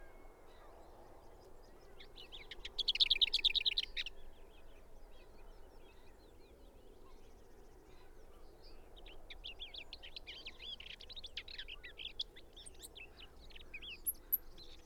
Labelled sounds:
Lesser Whitethroat (Curruca curruca)
- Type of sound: song
- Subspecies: curruca
- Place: Ryedale District, (near West Lutton), North Yorkshire, England, United Kingdom
- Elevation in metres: 100
- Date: 2019-04-21 07:15